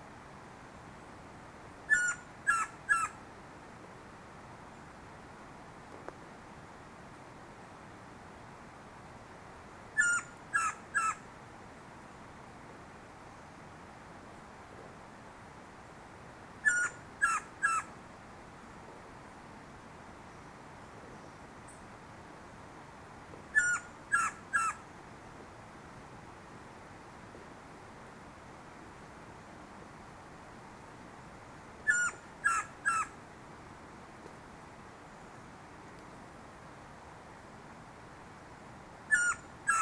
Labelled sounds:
Red-and-white Antpitta (Grallaria erythroleuca)
- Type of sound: song